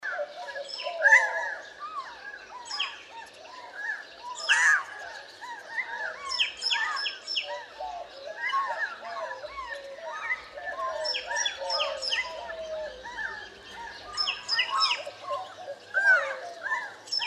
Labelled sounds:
Sinaloa Crow (Corvus sinaloae)
- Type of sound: call
- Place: Alamos, Sonora, Mexico
- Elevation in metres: 300
- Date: 2018-05-14 11:39